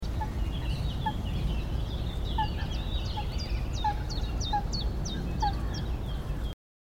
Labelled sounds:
Eurasian Coot (Fulica atra)
- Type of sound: call
- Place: Joyeux, Ain, Auvergne-Rhône-Alpes, France
- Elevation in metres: 280
- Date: 2019-04-14 09:30